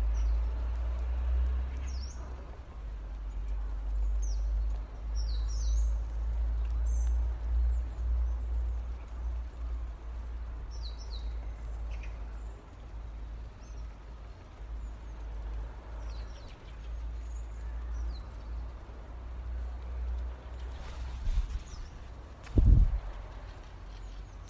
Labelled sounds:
Yellow-browed Warbler (Phylloscopus inornatus)
- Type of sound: call